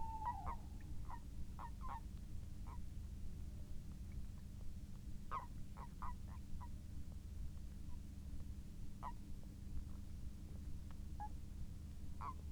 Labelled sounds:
Common Toad (Bufo bufo)
- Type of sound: advertisement call